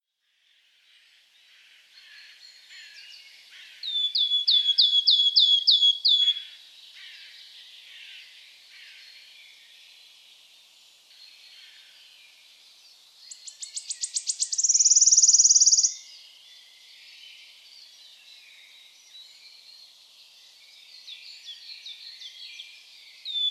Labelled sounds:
Wood Warbler (Phylloscopus sibilatrix)
- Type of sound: song
- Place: Vanhankaupunginlahti, Helsinki, Uusimaa, Finland
- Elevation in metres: 10
- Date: 2020-05-08 07:30